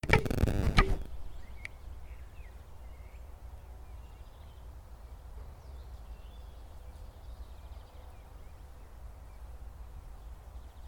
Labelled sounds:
European Greenfinch (Chloris chloris)
- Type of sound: song
- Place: Baix Camp (near Cambrils), Tarragona, Catalunya, Spain
- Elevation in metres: 0
- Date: 2020-05-29 09:30